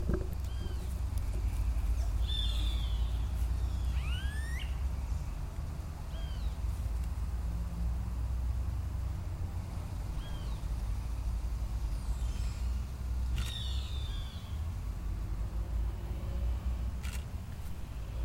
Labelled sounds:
Smooth-billed Ani (Crotophaga ani)
- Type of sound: song
- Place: Villavicencio, Meta, Colombia
- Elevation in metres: 440
- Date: 2016-10-09 08:00
- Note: One individual heard on pastures near riparian forest (gallery forest). Recording distance was 7 meters